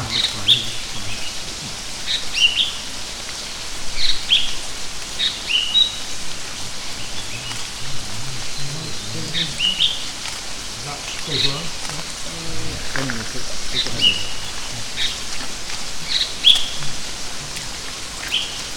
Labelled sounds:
Chestnut Bulbul (Hemixos castanonotus)
- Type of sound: call